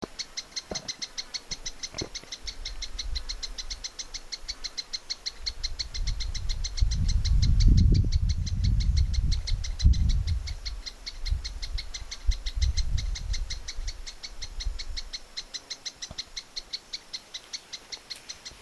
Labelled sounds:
Hill Prinia (Prinia superciliaris)
- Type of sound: alarm call
- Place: Namhsan, Kyaukme, Shan, Myanmar
- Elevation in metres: 1700
- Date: 2023-05-28 16:30